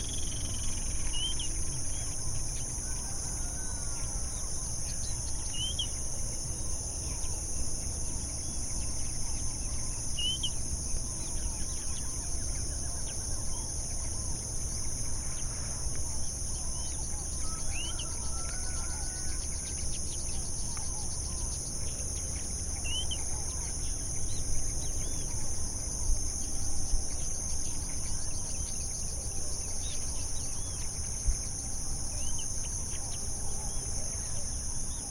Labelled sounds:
Yellow-breasted Crake (Laterallus flaviventer)
- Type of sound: song
- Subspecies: flaviventer
- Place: Arari, Maranhao, Brazil
- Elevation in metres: 10
- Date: 2013-01-22 07:00
- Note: paddyfields